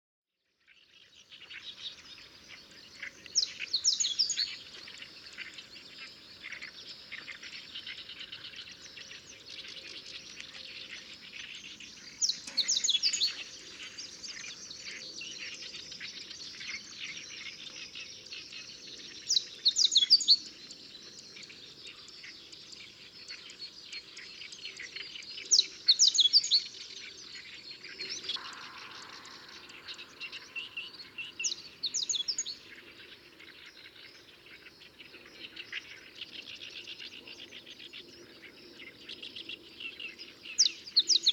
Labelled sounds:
Japanese Reed Bunting (Emberiza yessoensis)
- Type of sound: song
- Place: Ukishima reedbeds, Ibaraki Prefecture, Japan
- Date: 2015-05-16 16:00